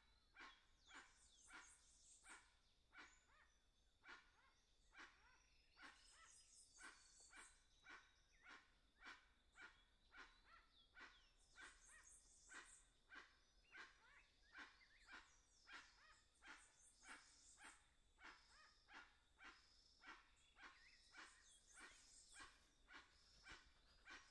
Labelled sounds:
Dusky-legged Guan (Penelope obscura)